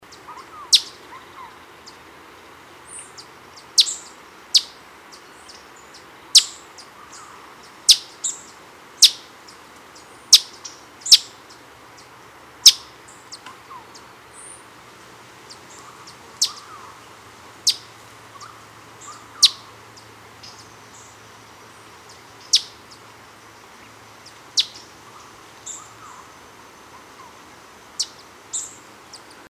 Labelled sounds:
Ruby-crowned Tanager (Tachyphonus coronatus)
- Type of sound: call
- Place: Estrada da Graciosa, Paraná state, Brazil
- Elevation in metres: 850
- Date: 2002-07-03 07:47